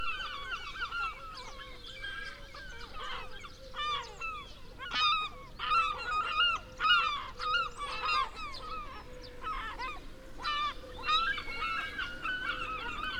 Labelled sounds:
European Herring Gull (Larus argentatus)
- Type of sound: call, flight call
- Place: Ryedale District (near Helperthorpe), North Yorkshire, England, United Kingdom
- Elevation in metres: 80
- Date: 2017-08-13 08:47
- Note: Herring gull call ... not filtered ... parabolic ... background noise